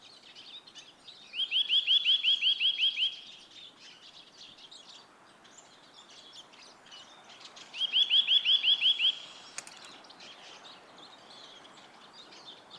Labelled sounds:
Eurasian Nuthatch (Sitta europaea)
- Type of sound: song
- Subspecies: europaea
- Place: Biebrza NP, Gmina Goniądz, Powiat moniecki, podlaskie, Poland
- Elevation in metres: 110
- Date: 2020-01-16 13:00